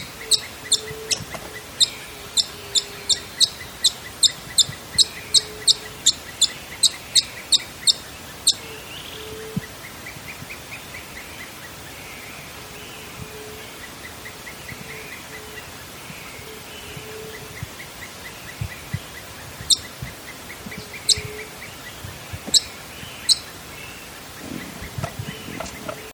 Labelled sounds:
Mottle-cheeked Tyrannulet (Phylloscartes ventralis)
- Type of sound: call